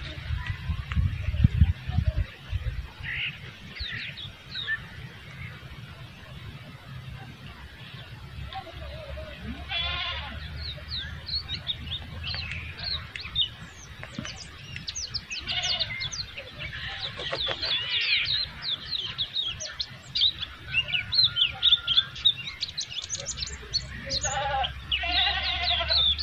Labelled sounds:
Pale White-eye (Zosterops flavilateralis)